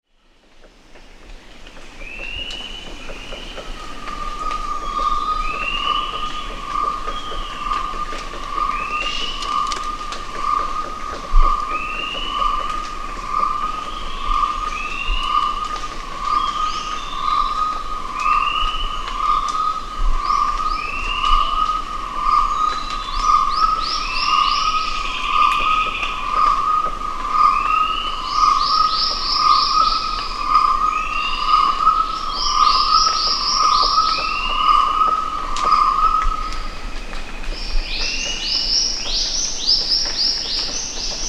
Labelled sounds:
Green-legged Partridge (Tropicoperdix chloropus)
- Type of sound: call
- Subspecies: tonkinensis
- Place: Cuc Phuong, Vietnam
- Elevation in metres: 200